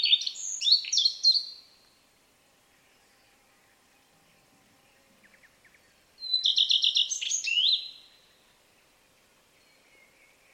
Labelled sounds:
Common Redstart (Phoenicurus phoenicurus)
- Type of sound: song